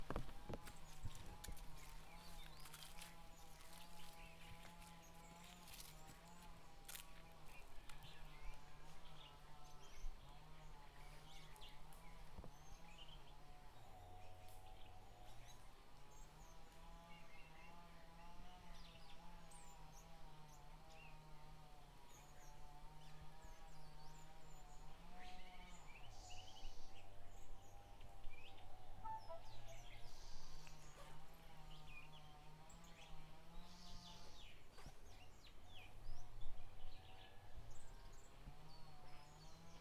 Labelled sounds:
Asian Brown Flycatcher (Muscicapa dauurica)
- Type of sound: call
- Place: Dindigul, Tamil Nadu, India
- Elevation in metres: 1200
- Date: 2018-12-02 09:30